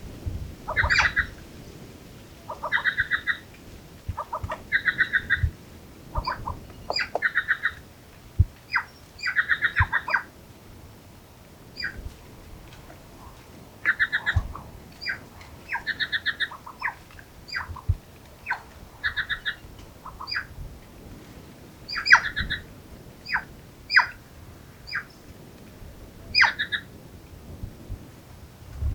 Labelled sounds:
Plush-crested Jay (Cyanocorax chrysops)
- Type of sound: call
- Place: Águas de Santa Bárbara, Águas de Santa Bárbara, São Paulo, Brazil
- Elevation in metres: 550
- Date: 2018-06-14 17:00